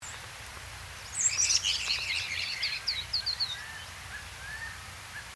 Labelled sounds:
Abert's Towhee (Melozone aberti)
- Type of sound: duet, song
- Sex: female, male
- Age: adult
- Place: Palo Verde Ecological Reserve, Riverside County, California, United States
- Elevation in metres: 90
- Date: 2020-03-31 09:30
- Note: About 15m away in a quailbush/mesquite